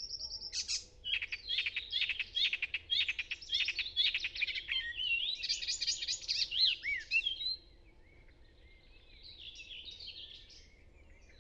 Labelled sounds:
Icterine Warbler (Hippolais icterina)